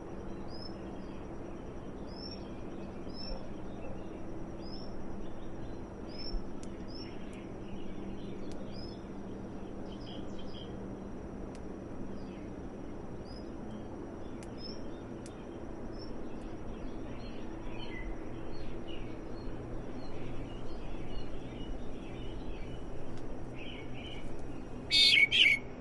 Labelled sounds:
Large Ground Finch (Geospiza magnirostris)
- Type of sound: song